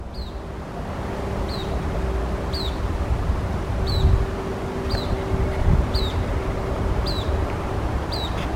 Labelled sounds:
Yellow-bellied Flycatcher (Empidonax flaviventris)
- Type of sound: call
- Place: Lions Valley Park, Oakville, Regional Municipality of Halton, Ontario, Canada
- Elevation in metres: 120
- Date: 2019-05-17 15:21